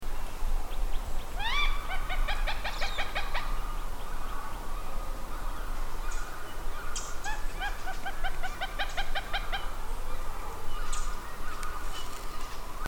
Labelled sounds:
Cooper's Hawk (Accipiter cooperii)
- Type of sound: call
- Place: Rocky Point Bird Observatory, Metchosin, Vancouver Island, BC, Canada
- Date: 2012-10-01 07:09
- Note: immature Recorded on a Marantz PMD661 recorder using a Sennheiser ME66 microphone